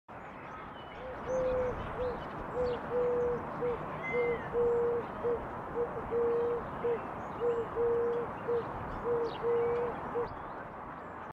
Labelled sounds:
Eurasian Collared Dove (Streptopelia decaocto)
- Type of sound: song
- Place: parque del alamillo, sevilla, andalucía, Spain
- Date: 2015-09-28
- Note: Dos ejemplares en vuelo, uno lejos y otro cerca. La vegetación de este parque se ha basado en árboles y arbustos autóptonos, y además se ha aprovechado el curso del río Guadalquivir, que corre cerca de él, para hacerle dos lagunas. por estos motivos hay mucha diversidad ornitológica en el lugar